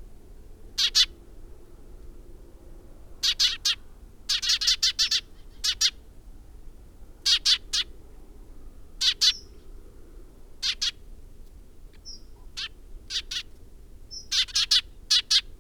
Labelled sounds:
Eurasian Tree Sparrow (Passer montanus)
- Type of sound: call